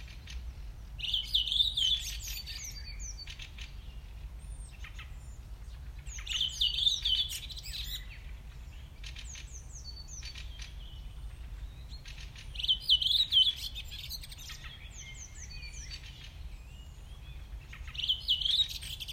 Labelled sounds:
Redwing (Turdus iliacus)
- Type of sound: song